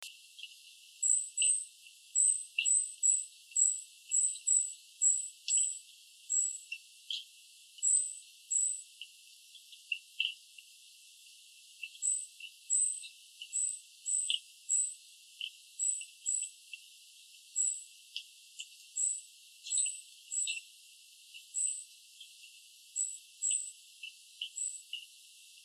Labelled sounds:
Goldcrest (Regulus regulus)
- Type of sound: call
- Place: Augsburg, Siebenbrunn-Süd north, Germany
- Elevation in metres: 500
- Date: 2017-09-30 09:00